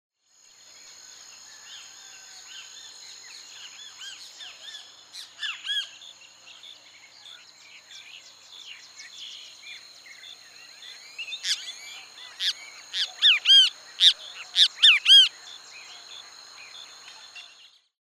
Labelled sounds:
Great Kiskadee (Pitangus sulphuratus)
- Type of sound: call, flight call
- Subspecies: texanus
- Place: San Ygnacio, Zapata Co, Texas, United States
- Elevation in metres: 90
- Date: 2015-05-11 07:20
- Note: pair flew while in calling (at least one) in flight, then called from tree